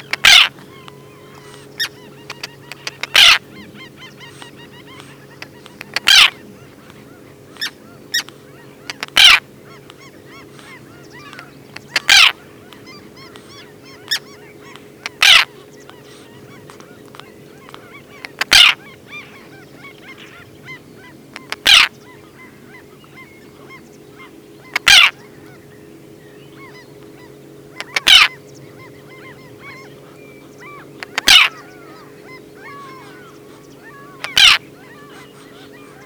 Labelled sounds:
Common Tern (Sterna hirundo)